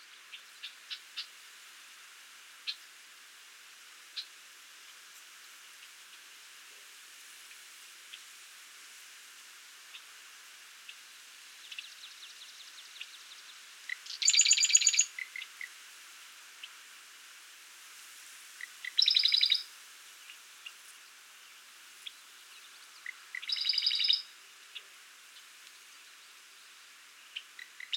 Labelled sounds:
Marsh Wren (Cistothorus palustris)
- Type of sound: song